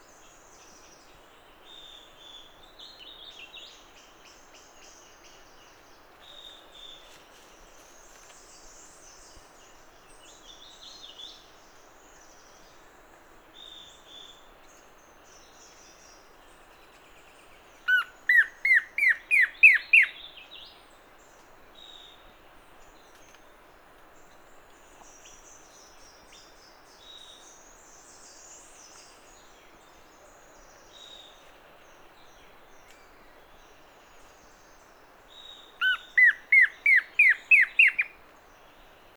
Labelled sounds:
Blackish Antbird (Cercomacroides nigrescens)
- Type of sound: song